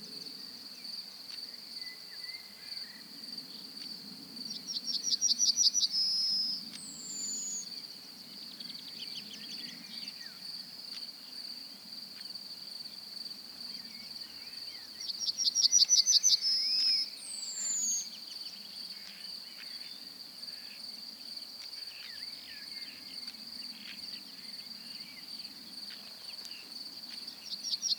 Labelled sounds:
Yellowhammer (Emberiza citrinella)
- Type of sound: song